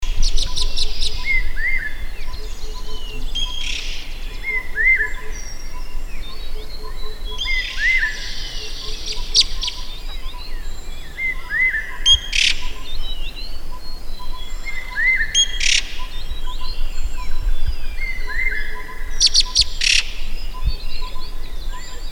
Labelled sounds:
Yellow-billed Blue Magpie (Urocissa flavirostris)
- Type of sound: call
- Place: Eaglenest Wildlife Sanctuary, Arunachal Pradesh, India
- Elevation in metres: 2200
- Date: 2012-04-21 04:30